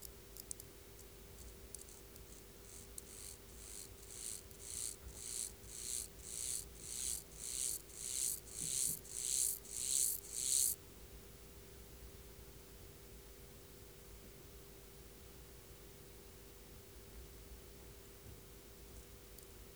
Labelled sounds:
Mottled Grasshopper (Myrmeleotettix maculatus)